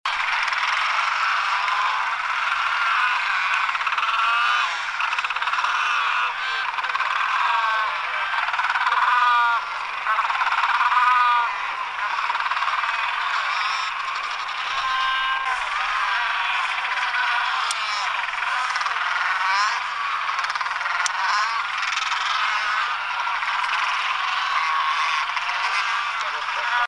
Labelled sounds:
Royal Penguin (Eudyptes schlegeli)
- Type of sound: colony
- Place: Macquarie Island, Australia
- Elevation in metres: 10
- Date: 2000-11-29